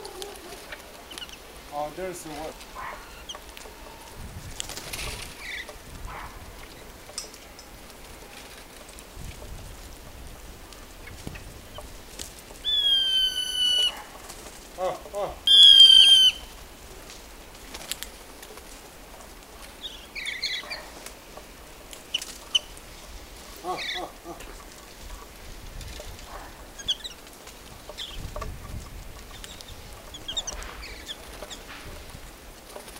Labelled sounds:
White-throated Laughingthrush (Pterorhinus albogularis)
- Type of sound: call
- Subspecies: whistleri
- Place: Jungle Lore Birding Lodge, Pangot, Uttarakhand, India
- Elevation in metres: 2200
- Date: 2011-03-02
- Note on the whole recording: Several birds feeding next to the lodge with the host explaining when they come to feed